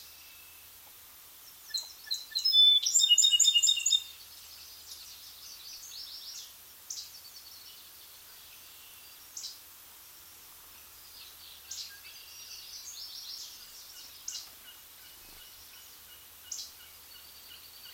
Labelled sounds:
Song Sparrow (Melospiza melodia)
- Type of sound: song
- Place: Foam Lake No. 276 (near Leslie), Division No. 10, Saskatchewan, Canada
- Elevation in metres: 550
- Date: 2013-06-08 08:00
- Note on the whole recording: Modifications: HPF 1000 Possibly same individual as XC138340, XC138338, XC138337